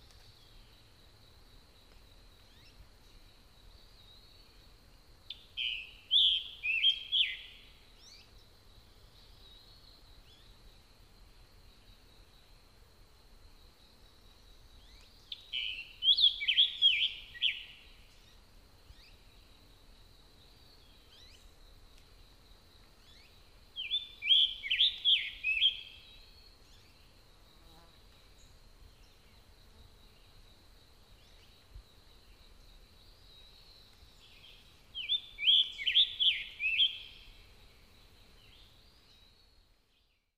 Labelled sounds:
Scarlet Tanager (Piranga olivacea)